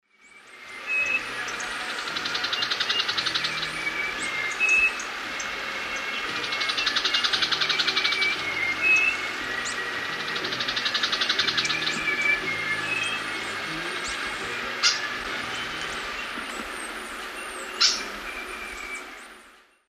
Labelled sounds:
Buff-browed Foliage-gleaner (Syndactyla rufosuperciliata)
- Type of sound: call
- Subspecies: cabanisi
- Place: Zamora-Chinchipe: below Chinapinza, Ecuador
- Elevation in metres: 1850
- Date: 2003-01-02 17:30